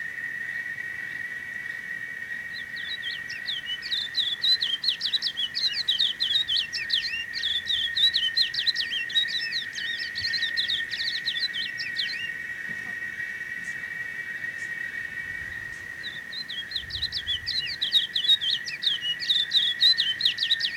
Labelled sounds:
Thick-billed Seed Finch (Sporophila funerea)
- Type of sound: song